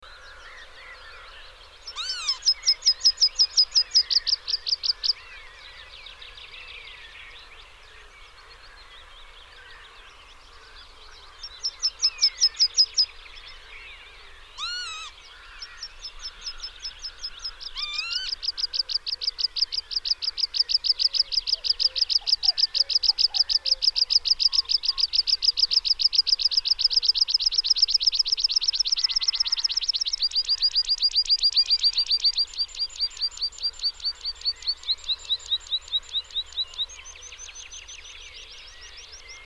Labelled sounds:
Meadow Pipit (Anthus pratensis)
- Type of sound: song
- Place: Haaksbergen, Haaksbergen, Overijssel, Netherlands
- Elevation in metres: 40
- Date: 2017-06-05 06:41